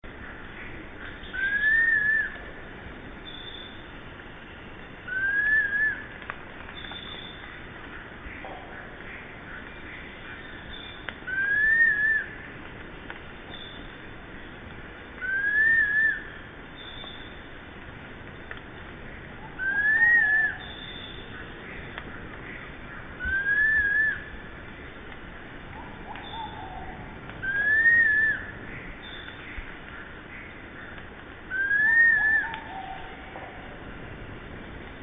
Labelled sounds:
Rufous-tailed Flatbill (Ramphotrigon ruficauda)
- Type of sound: song
- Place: Machadinho d'Oeste, Rondônia, Brazil
- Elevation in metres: 90
- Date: 2014-02-09 09:00